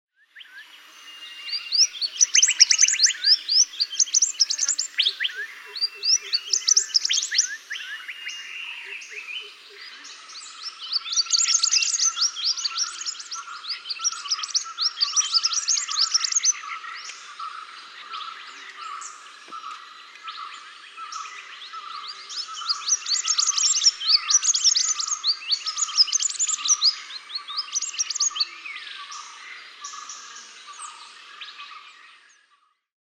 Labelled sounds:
Orange Minivet (Pericrocotus flammeus)
- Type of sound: song
- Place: Idamalayer Dam Road, Idukki County, Kerala, India
- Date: 2017-04-10 7:30